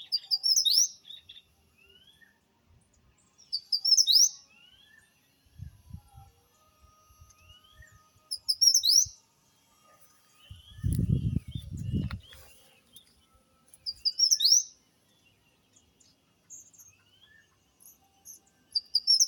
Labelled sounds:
Isthmian Wren (Cantorchilus elutus)
- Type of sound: song